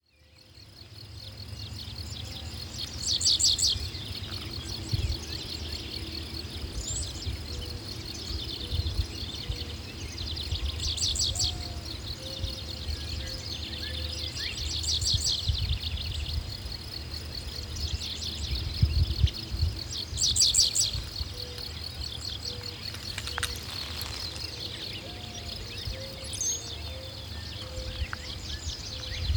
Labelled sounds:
Dickcissel (Spiza americana)
- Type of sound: song
- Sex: male
- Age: adult
- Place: Quivera NWR - Kid's Fishing Pond, Stafford Cty, Kansas, United States
- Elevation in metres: 550
- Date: 2022-06-19 6:36
- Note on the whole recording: Singing male 1